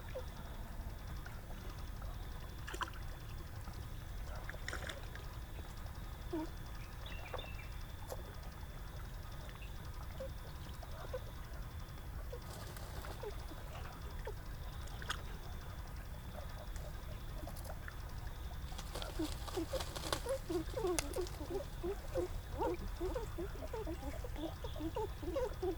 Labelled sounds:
Black-faced Cormorant (Phalacrocorax fuscescens)
- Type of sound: call